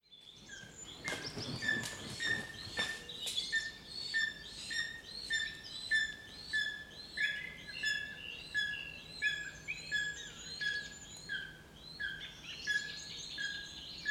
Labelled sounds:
Golden Eagle (Aquila chrysaetos)
- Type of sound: begging call, call
- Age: adult, juvenile
- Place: Vindeln, Vindeln Municipality, Västerbottens län, Sweden
- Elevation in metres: 170
- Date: 2020-06-30 08:30
- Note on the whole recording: Adult handing over prey to chick. Recorded during passive bioaucustic monitoring of breeding pair